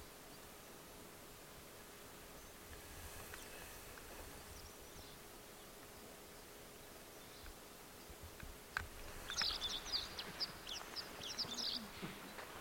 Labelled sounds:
Blyth's Pipit (Anthus godlewskii)